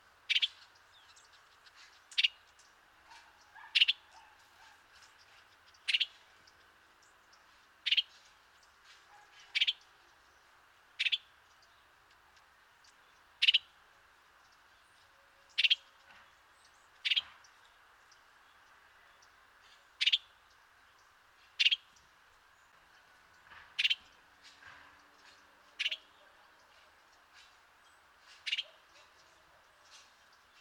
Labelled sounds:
Western Tanager (Piranga ludoviciana)
- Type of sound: call